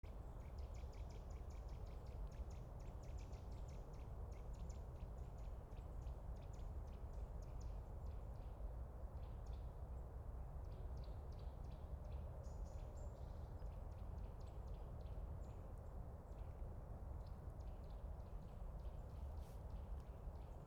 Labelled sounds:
Eurasian Nuthatch (Sitta europaea)
- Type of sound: call
- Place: Cheboksary, gorod Cheboksary, Республика Чувашская - Чувашия, Russian Federation
- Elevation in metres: 190
- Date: 2013-10-31 10:30